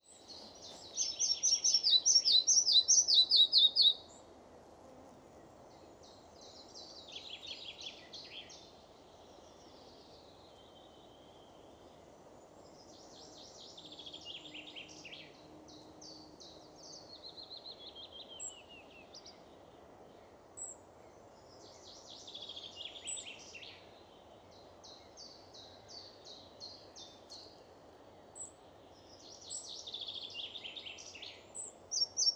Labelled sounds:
Red-breasted Flycatcher (Ficedula parva)
- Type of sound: song
- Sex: male
- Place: Holmögadd, Västerbottens län, Sweden
- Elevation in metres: 0
- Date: 2019-06-07 07:00